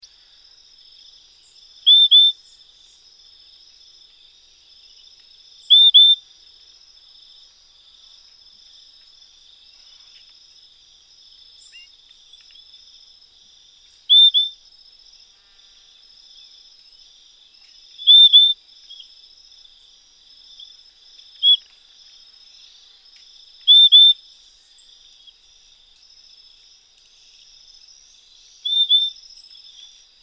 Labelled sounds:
Purple-throated Euphonia (Euphonia chlorotica)
- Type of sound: call
- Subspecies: taczanowskii
- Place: El Chorro, Zamora-Chinchipe, Ecuador
- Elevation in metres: 950
- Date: 2012-04-09 07:50
- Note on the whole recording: natural vocalization; calls from a female bird